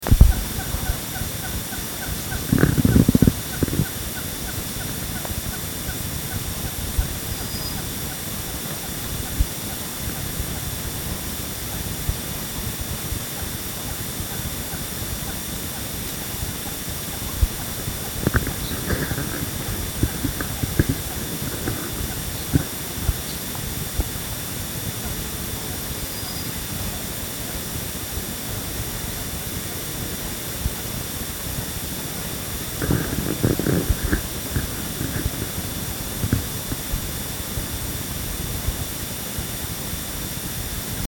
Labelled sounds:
Swinhoe's Pheasant (Lophura swinhoii)
- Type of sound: call
- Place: Cuifeng Shan, Nantou County, Taiwan
- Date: 1994-04-11
- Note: contact or warning call?